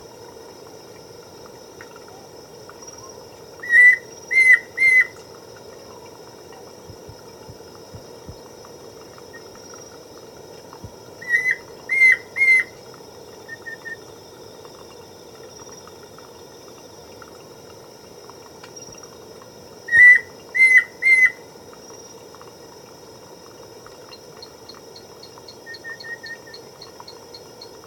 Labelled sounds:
White-bellied Antpitta (Grallaria hypoleuca)